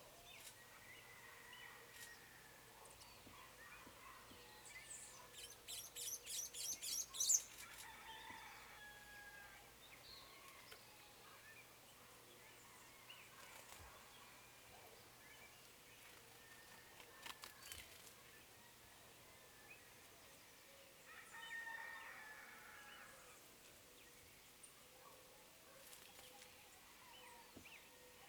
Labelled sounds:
Lesser Antillean Bullfinch (Loxigilla noctis)
- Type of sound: song